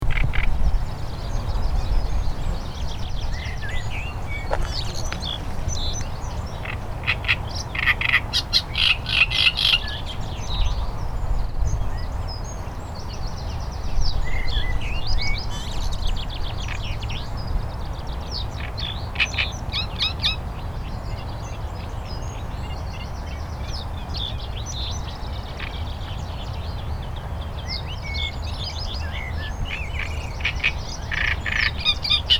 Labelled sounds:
Great Reed Warbler (Acrocephalus arundinaceus)
- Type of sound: song
- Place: Barton-upon-Humber, North Lincolnshire, England, United Kingdom
- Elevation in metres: 0
- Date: 2016-06-05 09:00
- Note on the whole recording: Vagrant singing occasionally but not full song phrases